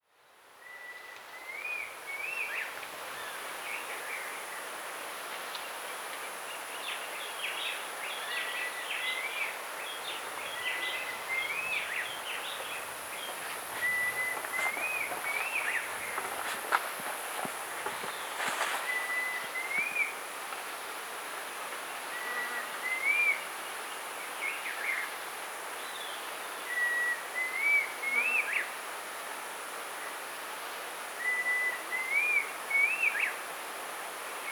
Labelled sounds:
Cinnamon Attila (Attila cinnamomeus)
- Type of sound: song
- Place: Caño Orosi, Finca Candalayes, Vereda Candalayes, Trinidad, Casanare, Colombia
- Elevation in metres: 180
- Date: 2012-07-15 08:00
- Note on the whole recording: Bosque de Galeria.Reference:OHMJPLE_B